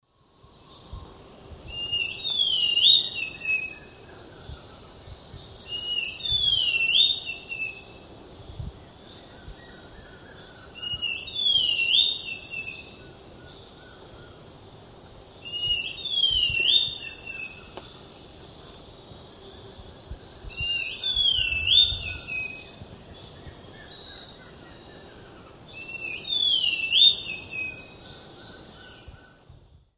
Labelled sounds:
Foothill Schiffornis (Schiffornis aenea)
- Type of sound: song
- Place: Morona-Santiago: w-slope Cord. de Cutucú, Ecuador
- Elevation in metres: 1400
- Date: 2002-08-17 06:10